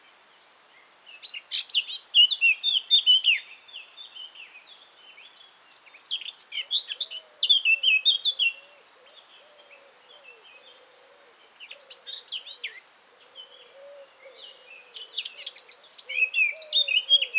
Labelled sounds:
Eurasian Blackcap (Sylvia atricapilla)
- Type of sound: song
- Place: Córdoba, Córdoba, Andalucía, Spain
- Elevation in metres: 130
- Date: 2019-05-30